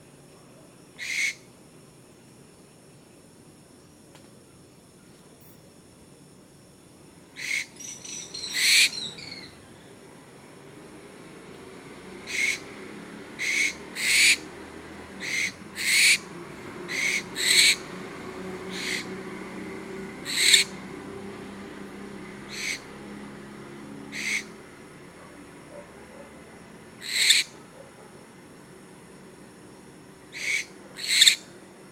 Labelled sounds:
American Barn Owl (Tyto furcata)